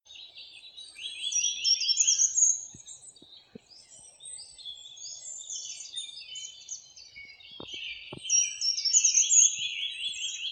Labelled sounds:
Short-toed Treecreeper (Certhia brachydactyla)
- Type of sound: song
- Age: adult
- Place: Stružani, Općina Oprisavci, Brodsko-posavska županija, Croatia
- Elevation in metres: 90
- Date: 2021-03-13 08:00